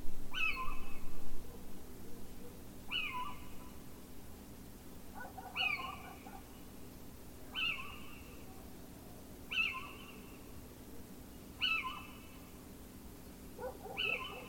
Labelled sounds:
Little Owl (Athene noctua)
- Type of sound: call